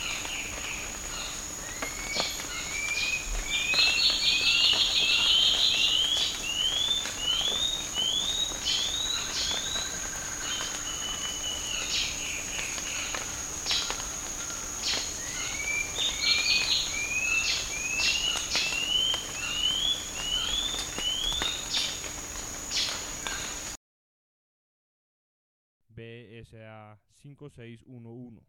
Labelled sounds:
Common Scale-backed Antbird (Willisornis poecilinotus)